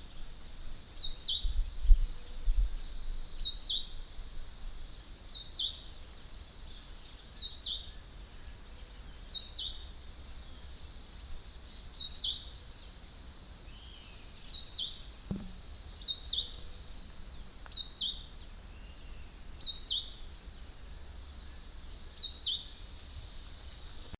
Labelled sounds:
Golden-fronted Greenlet (Pachysylvia aurantiifrons)
- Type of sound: song